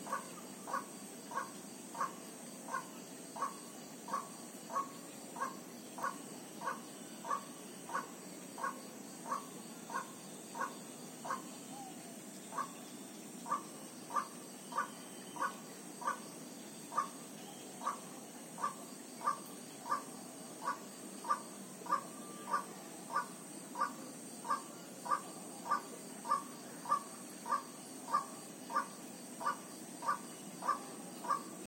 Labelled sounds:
White-breasted Waterhen (Amaurornis phoenicurus)
- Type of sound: call